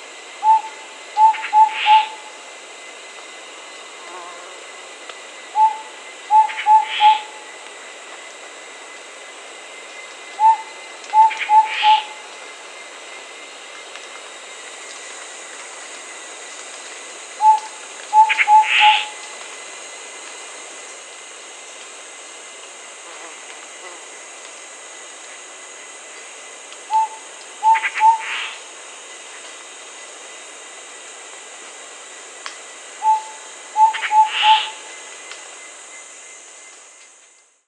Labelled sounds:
Fluffy-backed Tit-Babbler (Macronus ptilosus)